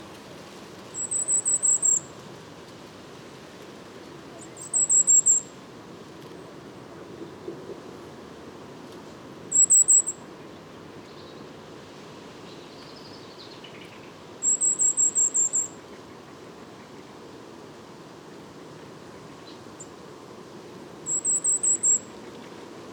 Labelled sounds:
Goldcrest (Regulus regulus)
- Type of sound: call
- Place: Hägendorf, Olten, Solothurn, Switzerland
- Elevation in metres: 500
- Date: 2015-10-24 13:39